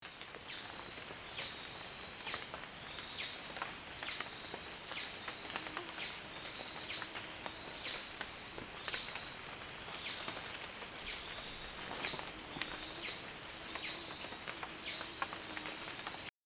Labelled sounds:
Golden-crowned Flycatcher (Myiodynastes chrysocephalus)
- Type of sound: call
- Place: Cerro Peru, Caripe - Monagas, Venezuela
- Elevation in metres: 1400
- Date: 2014-08-14 08:00
- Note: bird call or song heard in dense and wet primary forest on the trail top of Cerro Peru - a moment before I saw a big woodcreeper perching for a moment, which looked like Strong-billed Woodcreeper